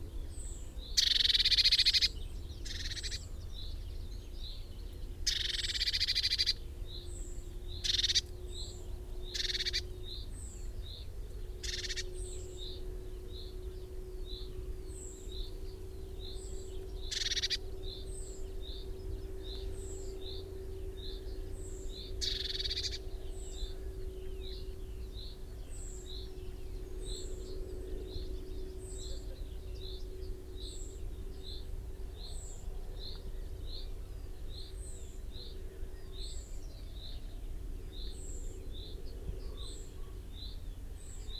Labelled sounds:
Eurasian Blue Tit (Cyanistes caeruleus)
- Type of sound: call
- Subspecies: obscurus
- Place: Ryedale District (near West Heslerton), North Yorkshire, England, United Kingdom
- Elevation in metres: 170
- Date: 2018-05-09 06:52